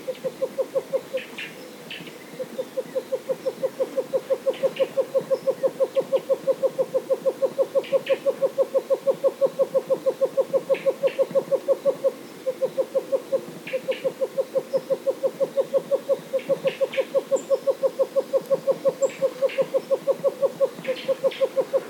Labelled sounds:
Western Screech Owl (Megascops kennicottii)